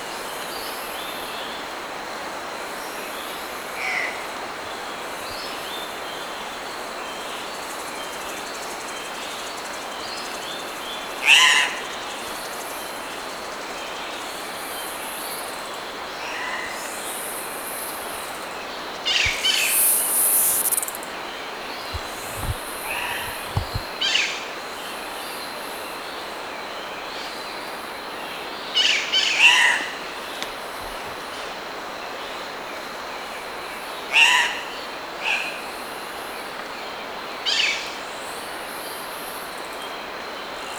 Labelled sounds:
Andean Cock-of-the-rock (Rupicola peruvianus)